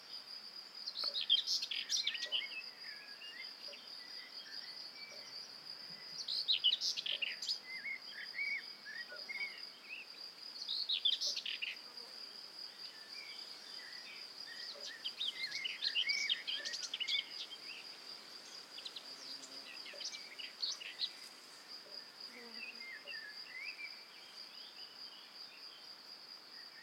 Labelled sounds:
Common Whitethroat (Curruca communis)
- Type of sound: song
- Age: adult
- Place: Poleski NP, Gmina Urszulin, Włodawa County, Lublin Voivodeship, Poland
- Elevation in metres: 170
- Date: 2023-05-24 11:45
- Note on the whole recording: bushes on the field, avenue of trees